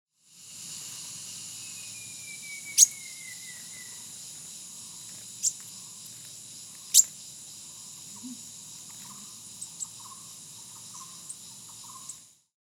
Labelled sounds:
Black-throated Sunbird (Aethopyga saturata)
- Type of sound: call
- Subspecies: wrayi
- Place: Fraser's Hill, Pahang, Malaysia
- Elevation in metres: 1200
- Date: 2019-09-15 14:30